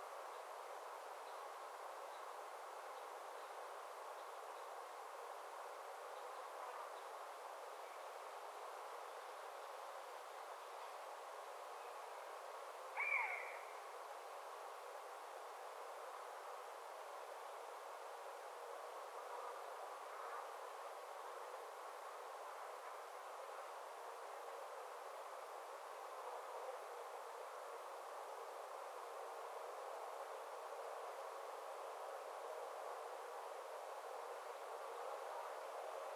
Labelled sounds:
Eurasian Jay (Garrulus glandarius)
- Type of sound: call